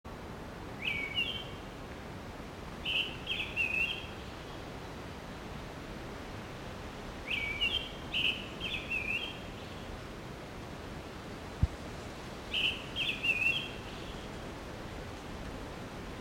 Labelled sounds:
Brown-headed Thrush (Turdus chrysolaus)
- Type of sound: song
- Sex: male
- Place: Yuzhno-Sakhalinsk, Gorod Yuzhno-Sakhalinsk, Sakhalinskaya oblast', Russian Federation
- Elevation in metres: 240
- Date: 2013-07-12 22:00